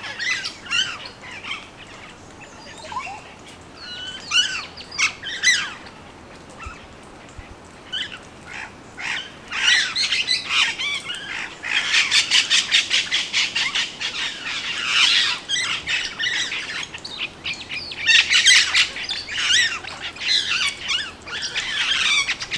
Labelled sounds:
White-fronted Amazon (Amazona albifrons)
- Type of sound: call